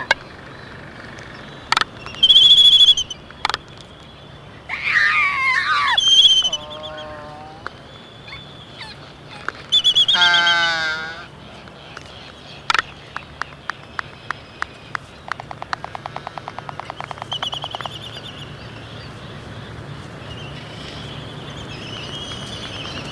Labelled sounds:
Laysan Albatross (Phoebastria immutabilis)